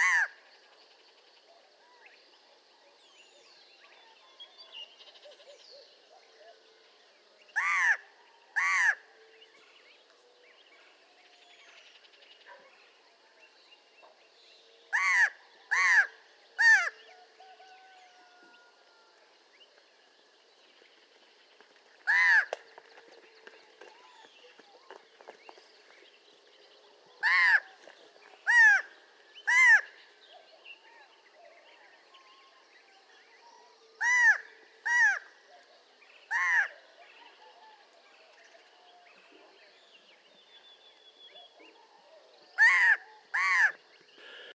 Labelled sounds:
Sinaloa Crow (Corvus sinaloae)
- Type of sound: call